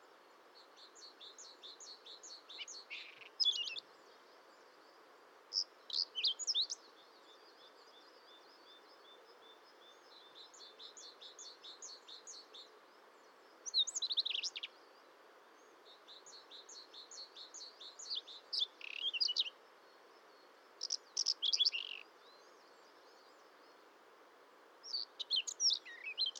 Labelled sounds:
Whinchat (Saxicola rubetra)
- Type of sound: song